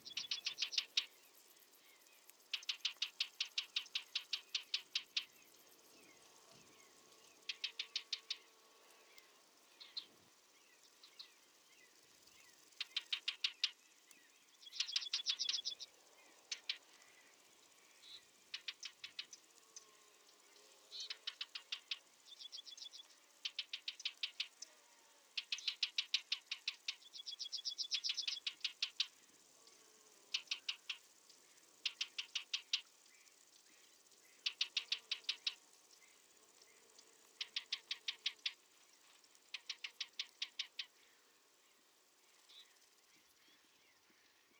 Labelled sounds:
Barred Warbler (Curruca nisoria)
- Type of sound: alarm call, call, takking calls
- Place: Türju, Saaremaa Parish, Saare maakond, Estonia
- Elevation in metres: 0
- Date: 2020-07-10 10:00